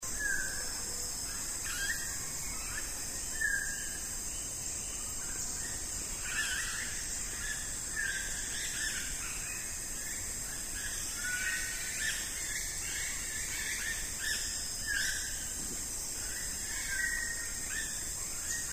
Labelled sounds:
Sulawesi Hawk-Eagle (Nisaetus lanceolatus)
- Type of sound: call
- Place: Pulau Batudaka, Togian Islands, nr Unauna, Indonesia
- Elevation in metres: 90
- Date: 2011-06-22 10:35
- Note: Although this species was seen it was not specifically seen making these sounds. However Rob Hutchinson reports seeing this species making this sound elsewhere in Sulawesi